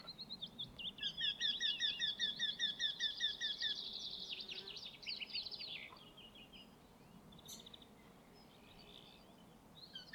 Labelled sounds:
Eurasian Wryneck (Jynx torquilla)
- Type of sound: song
- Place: Berlin Schönefeld Airport (near Schönefeld), Brandenburg, Germany
- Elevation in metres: 50
- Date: 2020-04-26 10:25